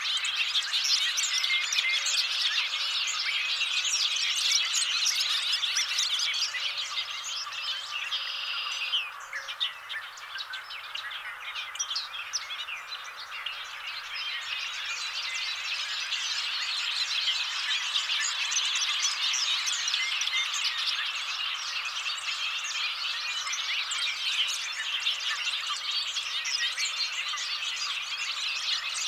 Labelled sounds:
Bobolink (Dolichonyx oryzivorus)
- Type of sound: song